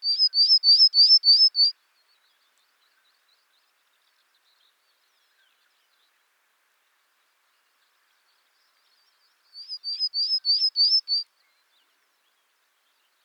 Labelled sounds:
Rosy Pipit (Anthus roseatus)
- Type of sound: song